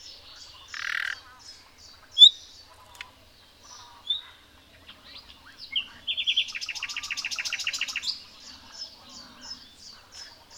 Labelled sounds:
Common Nightingale (Luscinia megarhynchos)
- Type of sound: call, song
- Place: Saint-Vigor-d'Ymonville, Seine-Maritime, Normandie, France
- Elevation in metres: 0
- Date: 2019-04-22 07:00